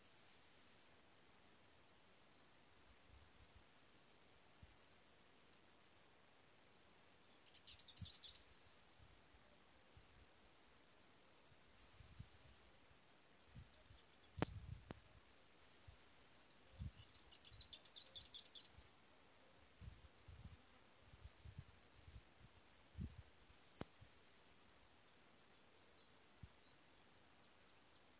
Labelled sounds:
Eurasian Blue Tit (Cyanistes caeruleus)
- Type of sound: song